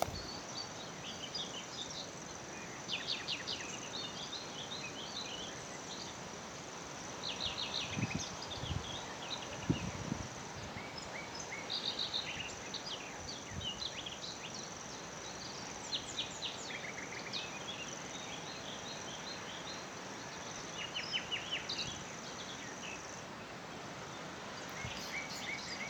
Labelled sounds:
Common Grasshopper Warbler (Locustella naevia)
- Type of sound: song
- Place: Gampelen, Erlach, Bern, Switzerland
- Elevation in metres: 420
- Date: 2020-04-29 08:30